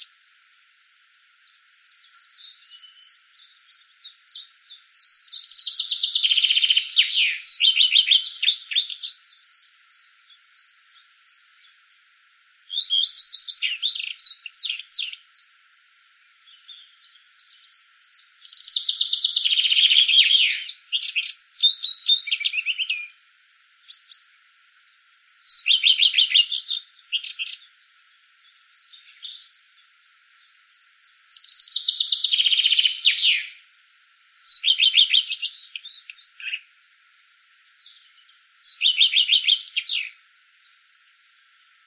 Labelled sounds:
Common Redstart (Phoenicurus phoenicurus)